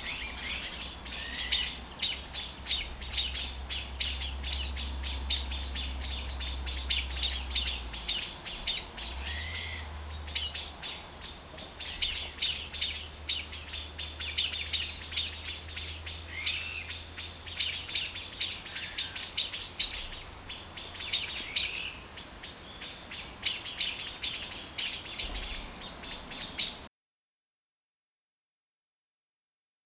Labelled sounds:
Common Blackbird (Turdus merula)
- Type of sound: alarm call